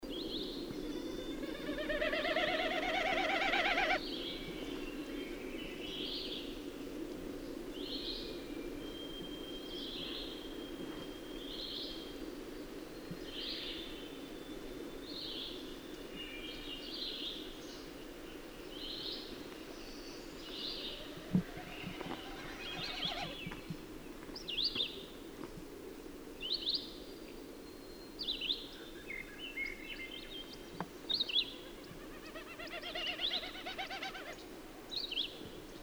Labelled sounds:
Wilson's Snipe (Gallinago delicata)
- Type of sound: winnowing
- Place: near Del Rio, near Chetwynd, British Columbia, Canada
- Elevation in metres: 700
- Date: 2014-06-18 20:44